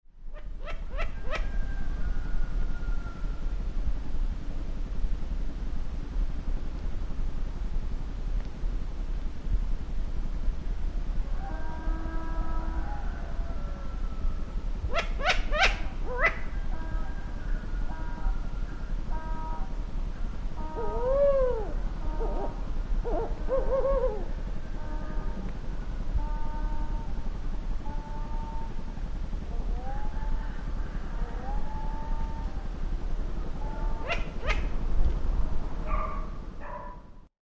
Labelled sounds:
Maghreb Owl (Strix mauritanica)
- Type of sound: call, song
- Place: Al Haouz, Marrakech-Safi, Morocco
- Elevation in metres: 900
- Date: 2017-11-01 05:00
- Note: bird of unknown sex that was calling late in the night in some high trees near a hotel. A few calls and a short song phrase recorded. Recording equipment: Olympus LS 12